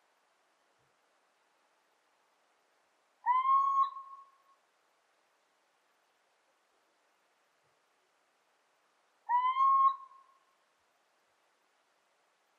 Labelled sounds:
Little Owl (Athene noctua)
- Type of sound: flight call